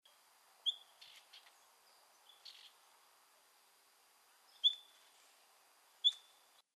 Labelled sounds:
Abert's Towhee (Melozone aberti)
- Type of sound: call
- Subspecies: dumeticola
- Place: Quigley Wildlife Management Area, Yuma County, Arizona, United States
- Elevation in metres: 100
- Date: 2010-09-27 06:40
- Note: 1st cut of this individual